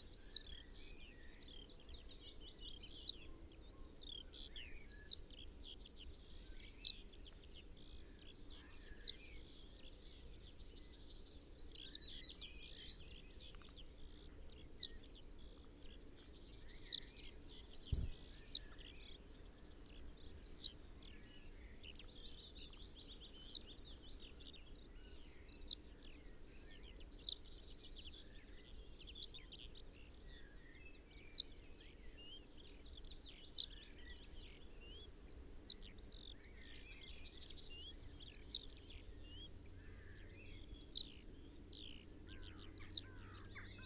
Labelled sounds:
Western Yellow Wagtail (Motacilla flava)